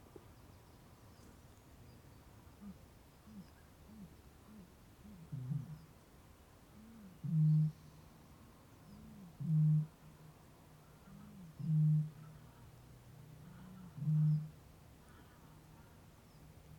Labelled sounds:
Eurasian Bittern (Botaurus stellaris)
- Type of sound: song
- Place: Gmina Osieczna (near Wojnowice), leszczyński, Wielkopolskie, Poland
- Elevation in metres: 70
- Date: 2021-03-25 17:45
- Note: Lake (57 ha) with reed beds